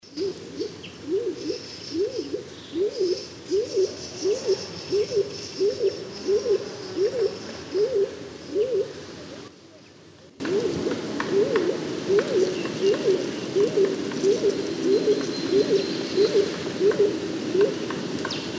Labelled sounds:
Stock Dove (Columba oenas)
- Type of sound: song
- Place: Courtivron, Côte-d'Or, Bourgogne Franche-Comté, France
- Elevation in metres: 380
- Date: 2008-03-17 10:00